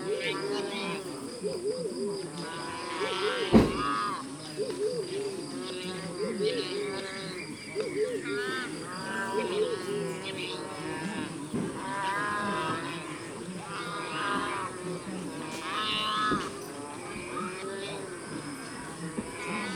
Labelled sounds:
Great White Pelican (Pelecanus onocrotalus)
- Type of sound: begging call